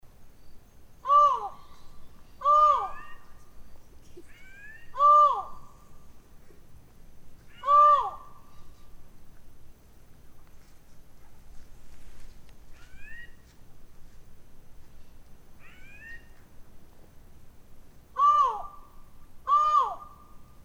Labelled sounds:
Collared Forest Falcon (Micrastur semitorquatus)
- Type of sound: call
- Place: ~ 1.5km north of San Pancho Nayarit Mexico, Mexico
- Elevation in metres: 40
- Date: 2008-12-15
- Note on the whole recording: started calling after Aratinga canicularis kerfuffle